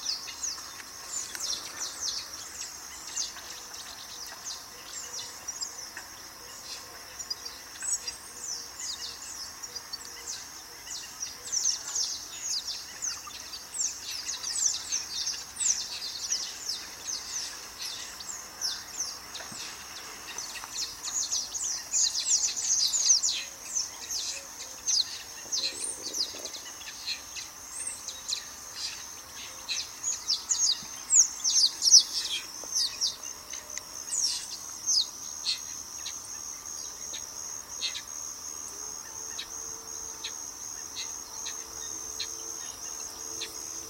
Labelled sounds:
Black-headed Weaver (Ploceus melanocephalus)
- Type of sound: call, song
- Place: Ludo--salinas e ribeira de São Lourenço (percurso norte), Portugal
- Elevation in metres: 0
- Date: 2022-08-26 08:55